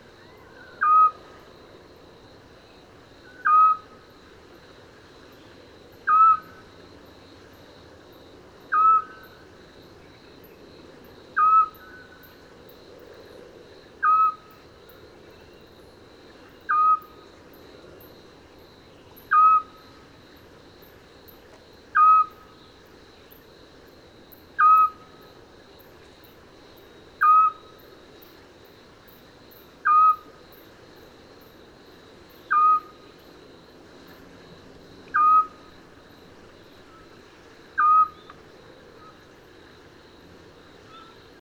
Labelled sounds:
Eurasian Scops Owl (Otus scops)
- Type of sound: song